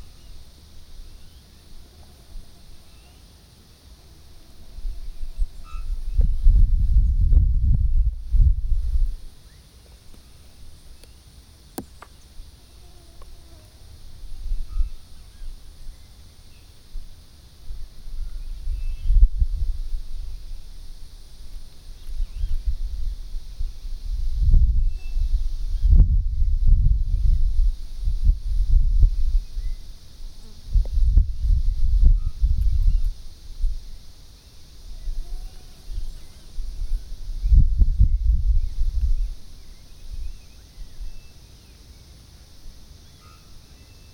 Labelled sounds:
Three-wattled Bellbird (Procnias tricarunculatus)
- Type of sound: song